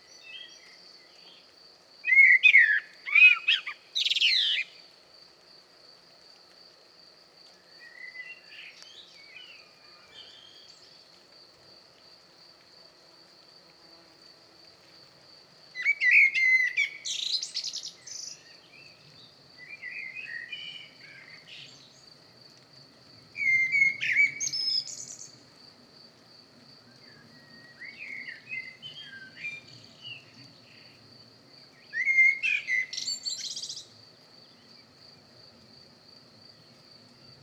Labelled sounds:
Common Blackbird (Turdus merula)
- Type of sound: song